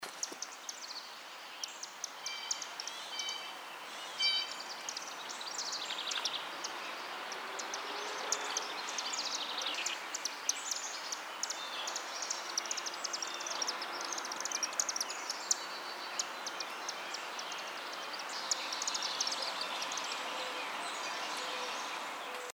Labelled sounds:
Chimney Swift (Chaetura pelagica)
- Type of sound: call
- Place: W Lancaster, Lancaster Co., Pennsylvania, United States
- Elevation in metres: 130
- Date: 2012-05-10 07:20
- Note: Natural vocalizations in chase among three birds flying over suburban neighborhood